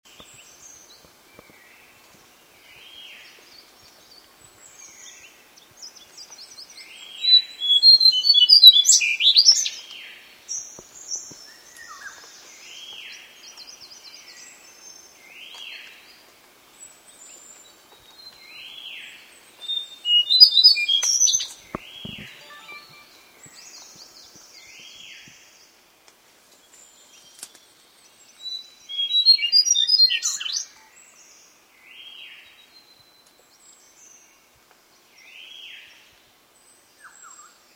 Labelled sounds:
Lesser Shortwing (Brachypteryx leucophris)
- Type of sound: song
- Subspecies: nipalensis
- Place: Below Bompu Camp Eagles Nest, India
- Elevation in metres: 2200
- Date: 2013-04-05 08:30